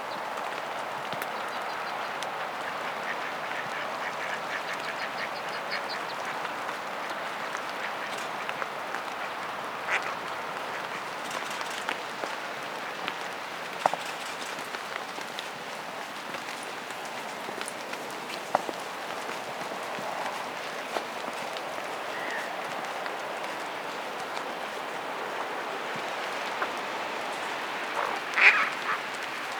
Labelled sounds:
Greater Scaup (Aythya marila)